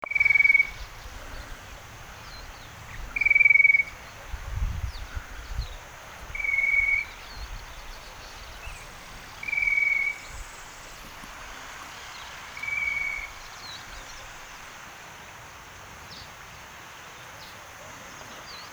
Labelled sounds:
Brubru (Nilaus afer)
- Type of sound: call
- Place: Kheis Lodge, Groblershoop, Northern Cape, South Africa
- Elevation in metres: 850
- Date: 2019-02-15 11:00